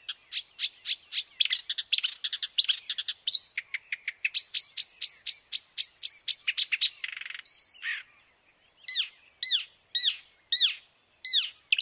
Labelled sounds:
Marsh Warbler (Acrocephalus palustris)